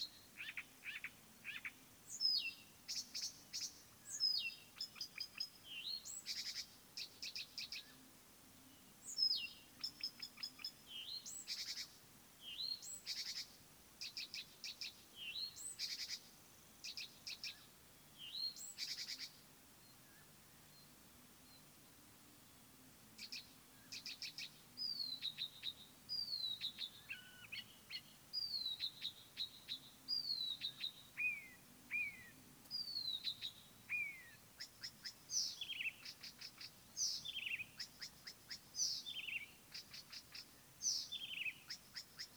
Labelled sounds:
Blyth's Reed Warbler (Acrocephalus dumetorum)
- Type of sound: song